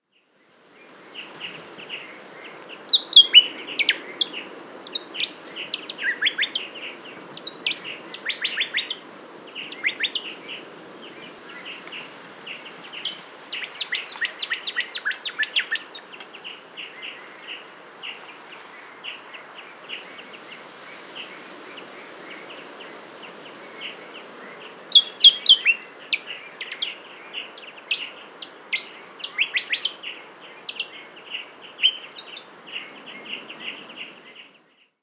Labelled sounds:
Noisy Scrubbird (Atrichornis clamosus)
- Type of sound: song
- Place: Arpenteur Nature Reserve, Cheynes Beach, Western Australia, Australia
- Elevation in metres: 30
- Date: 2017-07-27 07:30